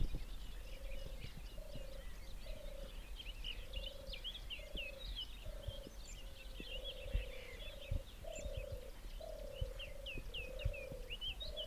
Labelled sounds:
European Turtle Dove (Streptopelia turtur)
- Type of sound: song
- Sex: male
- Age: adult
- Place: Arrondissement du Blanc (near Saint-Michel-en-Brenne), Indre, Centre-Val de Loire, France
- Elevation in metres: 90
- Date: 2023-06-15 09:53